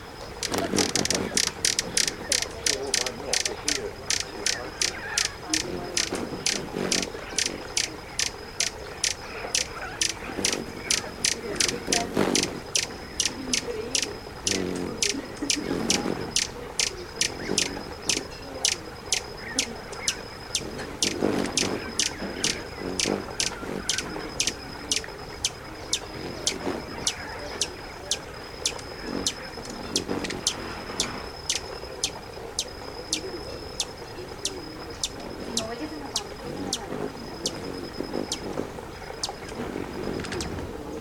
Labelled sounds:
Lesser Violetear (Colibri cyanotus)
- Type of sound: call
- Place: San Lorenzo road, Santa Marta mountains, Magdalena, Colombia
- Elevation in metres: 2200
- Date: 2016-04-04 07:00